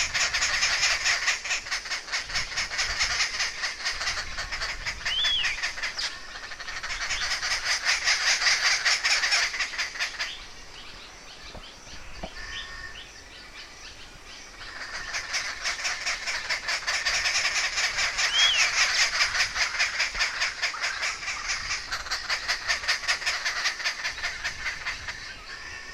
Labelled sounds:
Arrow-marked Babbler (Turdoides jardineii)
- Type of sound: call